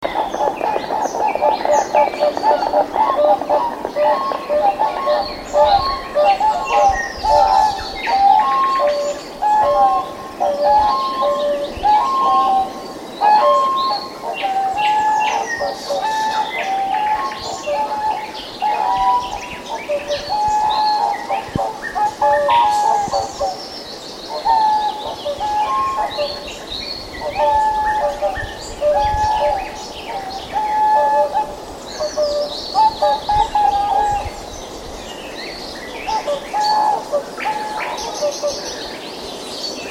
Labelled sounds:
Whooper Swan (Cygnus cygnus)
- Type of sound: call, song, wing beats
- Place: Siikalahti, Parikkala, South Karelia, Finland
- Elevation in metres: 70
- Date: 2015-06-05 06:28